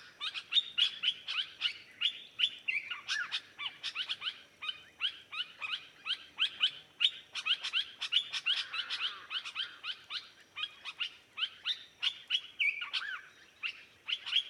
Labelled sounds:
Dark-capped Bulbul (Pycnonotus tricolor)
- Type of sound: call